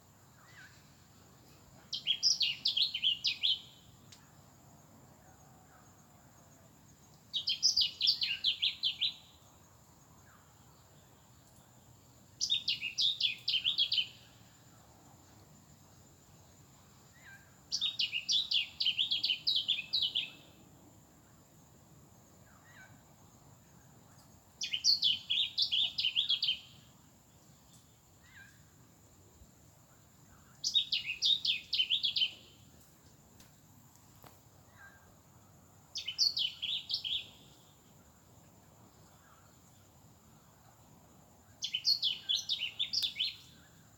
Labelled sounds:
Lemon-bellied Flyrobin (Microeca flavigaster)
- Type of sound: dawn song